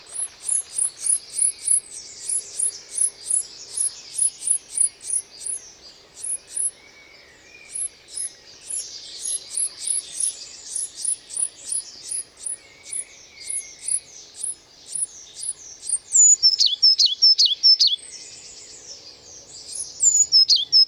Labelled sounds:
Great Tit (Parus major)
- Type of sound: call, song
- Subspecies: excelsus
- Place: Kénitra, Kénitra, Rabat-Salé-Kénitra, Morocco
- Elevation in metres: 20
- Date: 2019-03-17 08:00